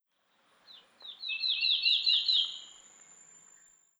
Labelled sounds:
Great Iora (Aegithina lafresnayei)
- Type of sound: song
- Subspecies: innotata
- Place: Pha Ngern valley and viewpoint, Vang Vieng, Vientiane Province, Laos
- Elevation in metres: 500
- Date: 2020-05-25 08:30
- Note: Not entirely certain about ID, but sound and sonogram match this species, several individuals of which were seen in the area